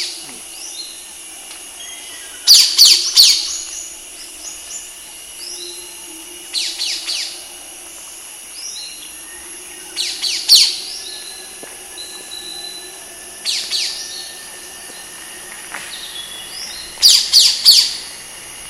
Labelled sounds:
Blue-rumped Parrot (Psittinus cyanurus)